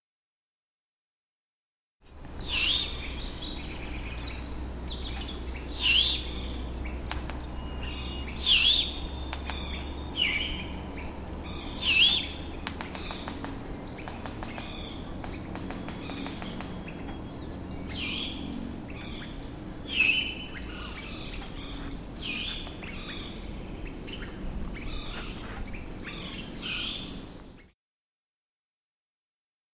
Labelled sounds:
Great Horned Owl (Bubo virginianus)
- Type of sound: begging call
- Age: juvenile
- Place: Fraser-Fort George D (near Prince George), Fraser-Fort George, British Columbia, Canada
- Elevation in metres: 700
- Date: 2016-07-03 08:50
- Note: Roadside recording of a pair of juvenile Great Horned Owls issuing begging calls. They are competing for the spotlight with a family of Red-breasted Sapsuckers